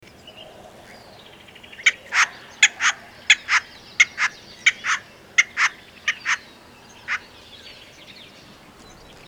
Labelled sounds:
Golden-fronted Woodpecker (Melanerpes aurifrons)
- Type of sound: call
- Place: US-83, Real Co., Texas, United States
- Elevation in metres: 700
- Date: 2013-04-16 11:45
- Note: 'wicka' calls from the same bird as in XC143912, in response to playback